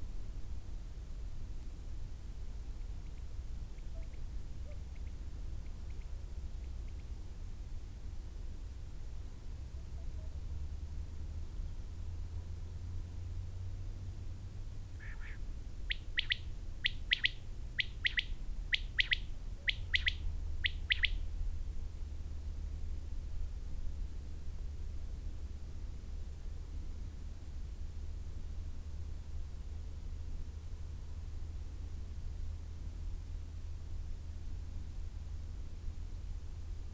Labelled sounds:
Common Quail (Coturnix coturnix)
- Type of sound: song